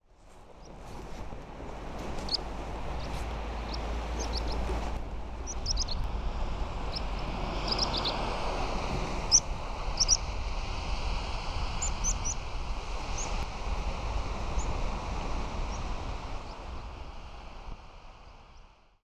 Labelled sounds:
Meadow Pipit (Anthus pratensis)
- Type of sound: flight call
- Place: Corigliano-Rossano, Province of Cosenza, Calabria, Italy
- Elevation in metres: 0
- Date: 2024-02-16 13:28